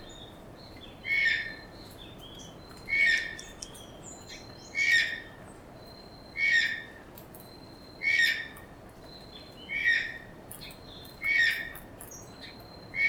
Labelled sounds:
Channel-billed Toucan (Ramphastos vitellinus)
- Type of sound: song